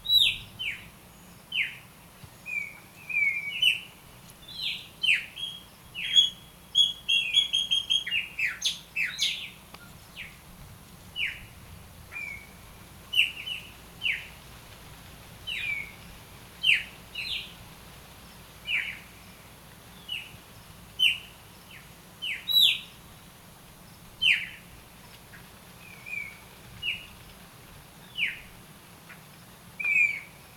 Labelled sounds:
Chopi Blackbird (Gnorimopsar chopi)